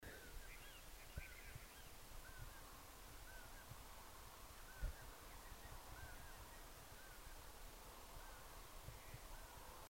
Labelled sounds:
Common Poorwill (Phalaenoptilus nuttallii)
- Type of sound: call
- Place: Bushnell Tanks, Maricopa County, Arizona, United States
- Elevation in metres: 1000
- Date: 2014-05-10 04:30
- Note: Crappy recording, if nothing it verifies that the species was calling. SONY IC RECORDER MP3 2.0.0 Sennheiser ME 66 Supercardioid Shotgun Microphone